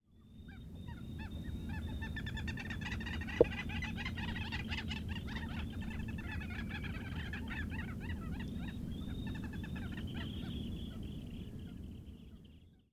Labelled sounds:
Crab-plover (Dromas ardeola)
- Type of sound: call
- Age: adult
- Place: Bhalghelam Island, United Arab Emirates
- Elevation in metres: 0
- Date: 2021-04-03 10:00
- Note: Same birds as featured on XC654171 and XC654173. Short burst of calls from four birds feeding on mudflat as tide falls; giving excited, agitated calls as chasing each other